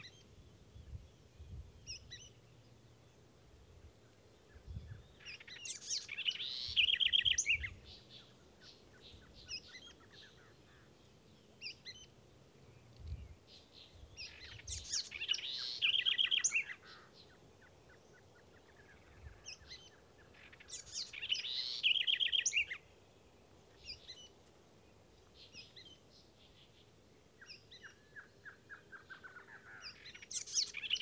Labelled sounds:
House Wren (Troglodytes aedon)
- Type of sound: song
- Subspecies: musculus
- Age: adult
- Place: Poções, State of Bahia, Brazil
- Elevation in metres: 800
- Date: 2022-12-02 09:50